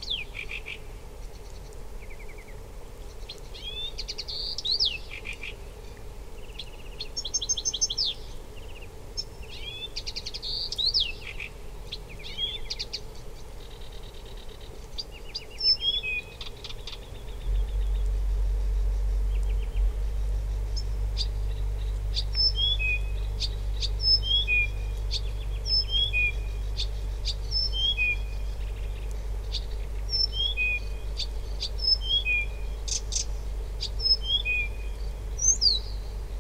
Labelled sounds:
Blyth's Reed Warbler (Acrocephalus dumetorum)